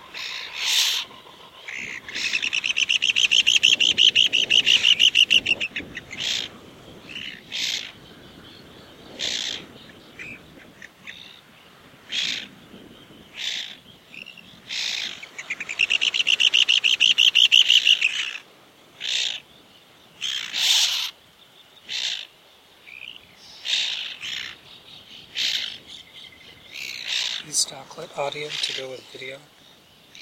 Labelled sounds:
Least Auklet (Aethia pusilla)
- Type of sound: call